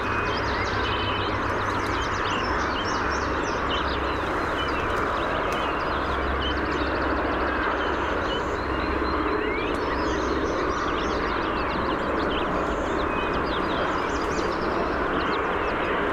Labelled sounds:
Blue-winged Warbler (Vermivora cyanoptera)
- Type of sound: song